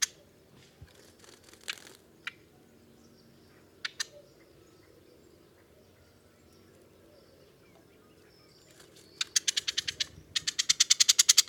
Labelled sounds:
Long-billed Wren (Cantorchilus longirostris)
- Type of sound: call